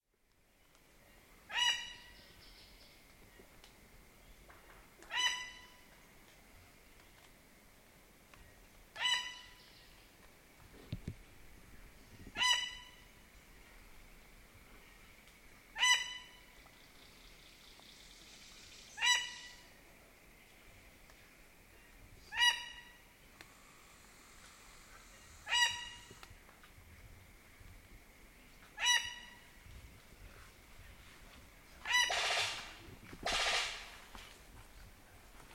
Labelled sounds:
Brown Sicklebill (Epimachus meyeri)
- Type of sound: call
- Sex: female
- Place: Rondon Ridge, Mount Hagen, Dei District, Western Highlands Province, Papua New Guinea
- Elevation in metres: 1600
- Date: 2017-08-11 08:00
- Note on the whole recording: Female giving natural call and then flying. Also King-of-Saxony calling (at 0:17) and male Brown Sicklebill giving two bursts of calls, first at 0:32